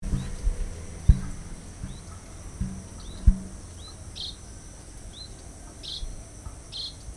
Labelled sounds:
Javan Munia (Lonchura leucogastroides)
- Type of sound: call
- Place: Ubud Br Sakti Bintang Pari, Bali, Indonesia
- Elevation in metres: 260
- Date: 2013-10-04 08:00